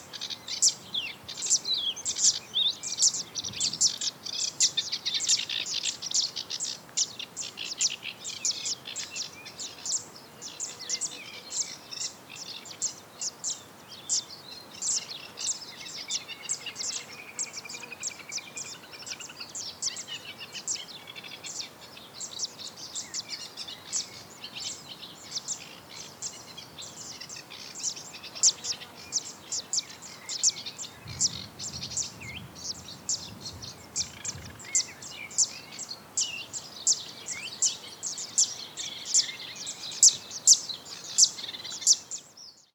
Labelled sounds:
Zitting Cisticola (Cisticola juncidis)
- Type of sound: flight call